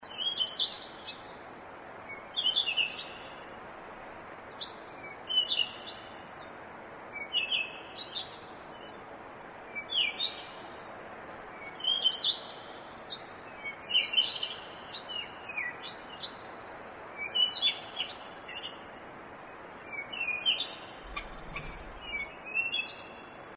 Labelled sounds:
Cape Robin-Chat (Cossypha caffra)
- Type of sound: call
- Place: Giants Castle Game Reserve, South Africa
- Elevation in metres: 1757
- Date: 2009-05-06 07:45